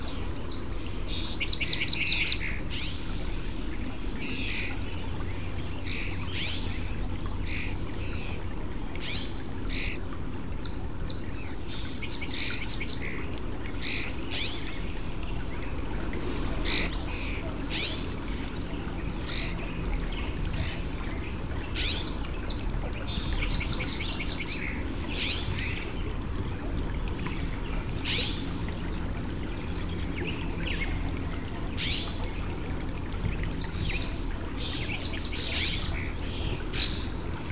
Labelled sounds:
Song Sparrow (Melospiza melodia)
- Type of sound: song
- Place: Templeton, San Luis Obispo, California, United States
- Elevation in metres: 260
- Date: 2006-05-20